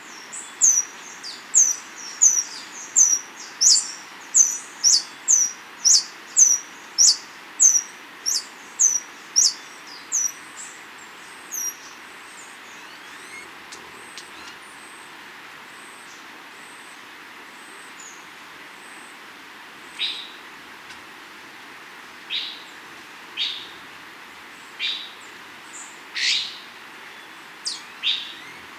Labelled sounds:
Scale-throated Hermit (Phaethornis eurynome)
- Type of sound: call